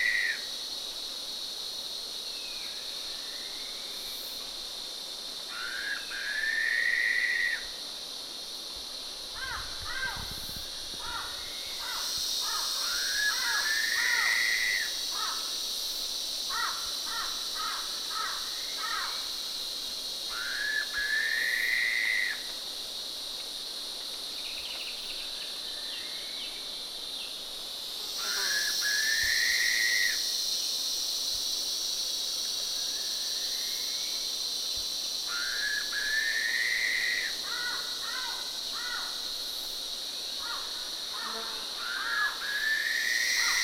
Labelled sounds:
Black-faced Pitta (Pitta anerythra)
- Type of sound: song